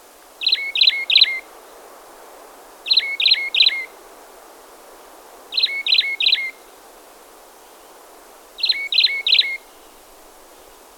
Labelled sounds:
Juniper Titmouse (Baeolophus ridgwayi)
- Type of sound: song